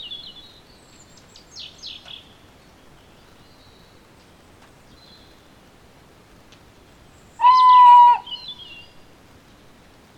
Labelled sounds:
Tawny Owl (Strix aluco)
- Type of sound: song